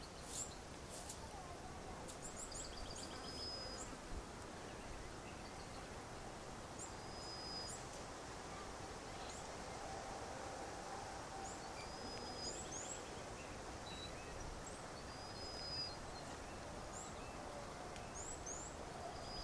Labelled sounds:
Blue Waxbill (Uraeginthus angolensis)
- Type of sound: call, song
- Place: Xanadu Farm, Lusaka, Zambia
- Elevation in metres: 1300
- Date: 2014-11-09 15:00